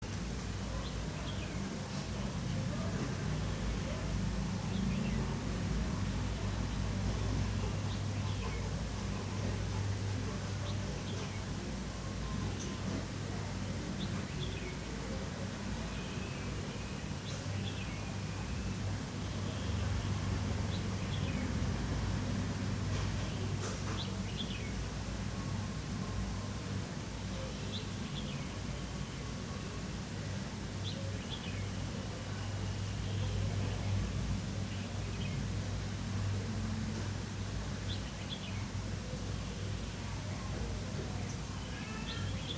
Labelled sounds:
Red-whiskered Bulbul (Pycnonotus jocosus)
- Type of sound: call
- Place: Tambon Sai Ma, Amphoe Mueang Nonthaburi, Chang Wat Nonthaburi, Thailand
- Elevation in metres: 10
- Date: 2018-06-07 12:00